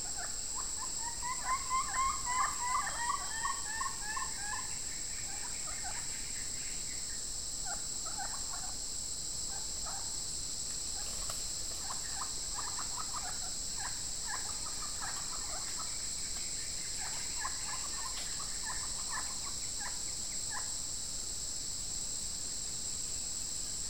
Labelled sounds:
Red-billed Dwarf Hornbill (Lophoceros camurus)
- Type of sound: song